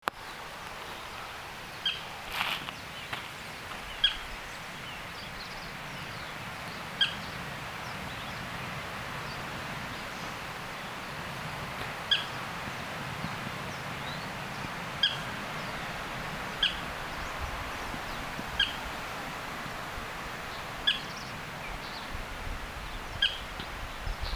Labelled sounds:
Black Sparrowhawk (Accipiter melanoleucus)
- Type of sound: call
- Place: Kareepoort, Tierpoort rd, Free State, South Africa
- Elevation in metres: 1400
- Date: 2018-07-13 10:30
- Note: Bird calling from Eucapyptus clump